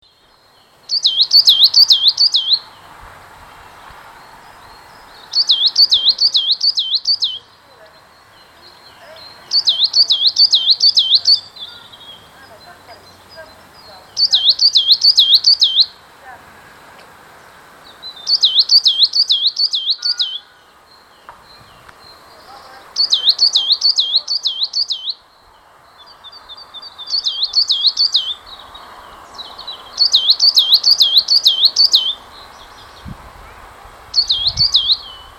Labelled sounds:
Coal Tit (Periparus ater)
- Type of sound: song
- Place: Podljubelj, Tržič, Slovenia
- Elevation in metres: 650
- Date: 2020-04-18 15:30